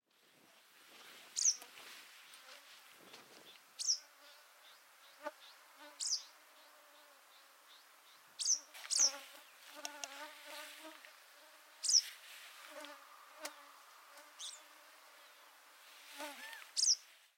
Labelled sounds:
Western Yellow Wagtail (Motacilla flava)
- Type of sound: call
- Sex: female
- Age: adult
- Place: Chatanga, Taymyrsky Dolgano-Nenetsky District, Krasnoyarsk Krai, Russian Federation
- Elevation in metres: 50
- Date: 2015-07-11 14:00